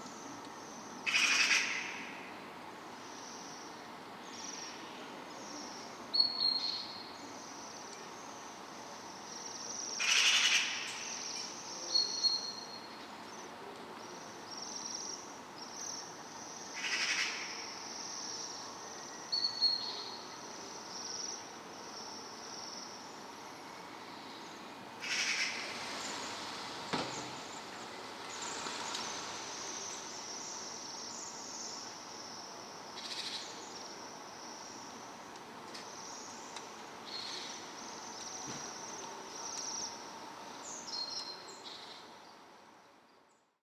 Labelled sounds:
Eurasian Magpie (Pica pica)